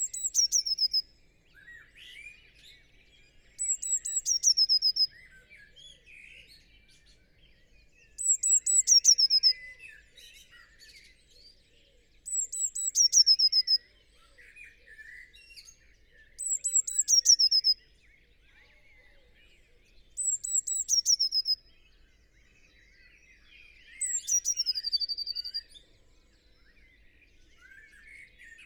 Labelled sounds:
Eurasian Blue Tit (Cyanistes caeruleus)